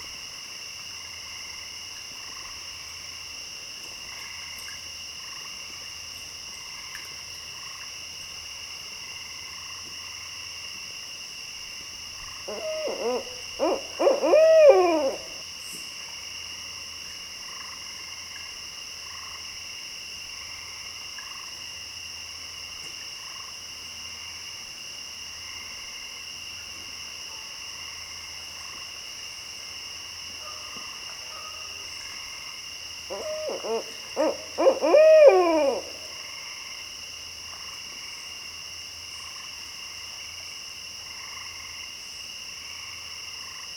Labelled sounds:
Barred Owl (Strix varia)
- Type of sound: call